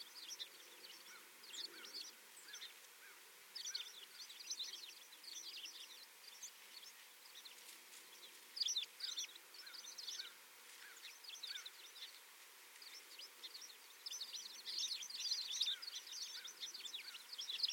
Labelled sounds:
American Tree Sparrow (Spizelloides arborea)